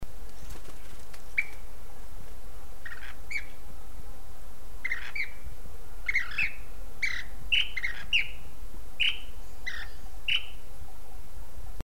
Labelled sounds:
Ash-throated Flycatcher (Myiarchus cinerascens)
- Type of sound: call
- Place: El Salto, near Todos Santos, Baja Sur, Mexico
- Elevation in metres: 400
- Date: 2007-03-15 08:15
- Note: GPS 23° 32.67S7’ 110° 05.798’